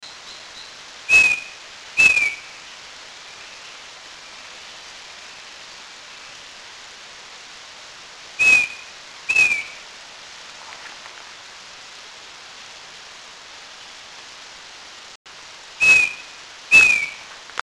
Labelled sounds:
Chestnut-backed Antbird (Poliocrania exsul)
- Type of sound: call
- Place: Cerro Gaital, Anton, Cocle, Panama
- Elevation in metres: 650
- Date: 2012-10-21
- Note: birf calling very close at Las Zamias Trail